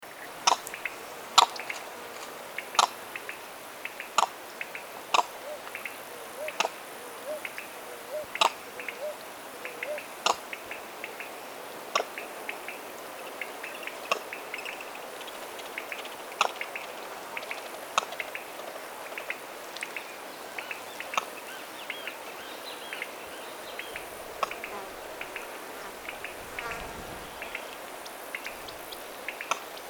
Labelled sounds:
Limpkin (Aramus guarauna)
- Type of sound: call
- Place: Cocodrilario de San Blas, Nayarit, Mexico
- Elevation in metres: 20
- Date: 2015-04-09 14:40